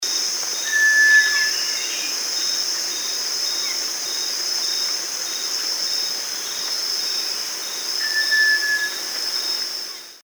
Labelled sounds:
Black Solitaire (Entomodestes coracinus)
- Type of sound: song
- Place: Montezuma Peak Road, Pueblo Rico, Risaralda, W Andes - Tatama National Park, Colombia
- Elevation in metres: 2150
- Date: 2012-04-22 14:09
- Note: Montane forest. Not seen. I had no idea what this might be (a tinamou?) until by chance I came across XC22183 and realised what it was